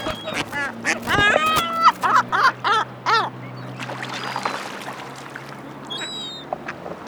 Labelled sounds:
Lesser Black-backed Gull (Larus fuscus)
- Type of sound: call, song
- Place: Reykjavík, Capital Region, Iceland
- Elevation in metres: 40
- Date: 2018-08-17 07:30